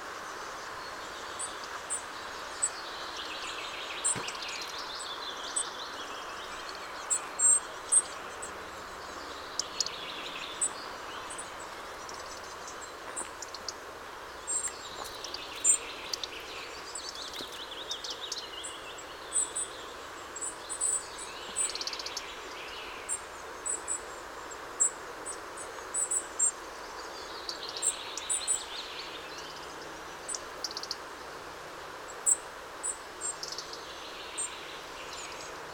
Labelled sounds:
European Robin (Erithacus rubecula)